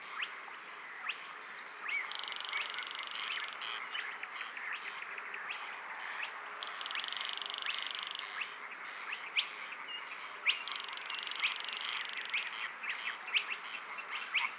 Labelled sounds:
Baillon's Crake (Zapornia pusilla)
- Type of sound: song
- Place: Lubelskie Voivodship, Poland
- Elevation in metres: 100
- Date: 2021-05-24 23:50